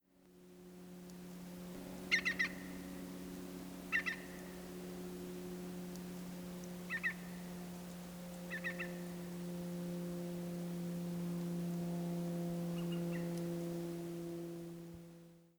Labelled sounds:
European Green Woodpecker (Picus viridis)
- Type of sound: flight call
- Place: Naturpark Stromberg-Heuchelberg, Baden-Württemberg, Germany
- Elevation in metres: 400
- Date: 2016-01-18